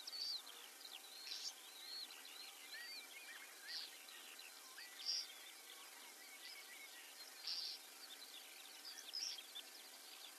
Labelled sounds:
Northern Wheatear (Oenanthe oenanthe)
- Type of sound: song